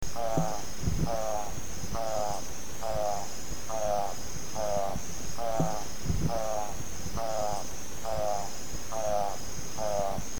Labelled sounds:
Spot-billed Toucanet (Selenidera maculirostris)
- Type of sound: call
- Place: Parque Estadual Mata São Francisco, Cornélio Procópio - PR, Brazil
- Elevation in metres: 550
- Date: 2010-04-15 10:23